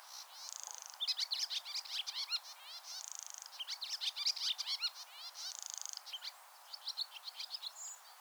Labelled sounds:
Barn Swallow (Hirundo rustica)
- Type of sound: song
- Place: Ouessant, Loqueltas, France
- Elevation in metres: 20
- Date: 2023-05-20 09:00
- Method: in the hand